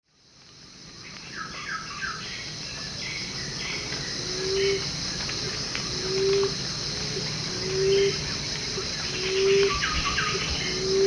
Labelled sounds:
Common Emerald Dove (Chalcophaps indica)
- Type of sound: song
- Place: Malaysia Mostyn Estate, Sabah, Borneo, Malaysia
- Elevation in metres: 100